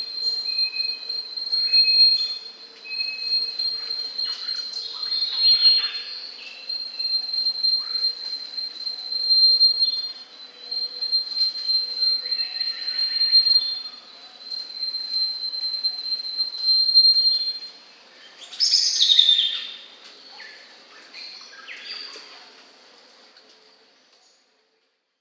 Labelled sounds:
Fernwren (Oreoscopus gutturalis)
- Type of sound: song